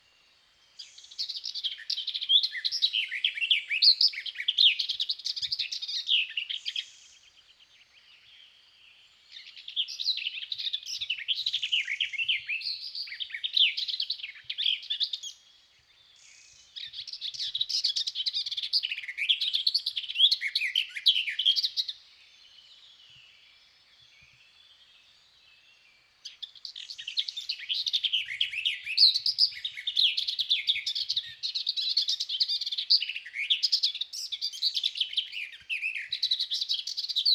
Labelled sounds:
Garden Warbler (Sylvia borin)
- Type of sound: aberrant, imitation, song, subsong
- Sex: male
- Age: adult
- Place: Arrondissement de Montbard (near Chassey), Côte-d'Or, Bourgogne-Franche-Comté, France
- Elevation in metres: 320
- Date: 2023-06-02 08:30
- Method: in the hand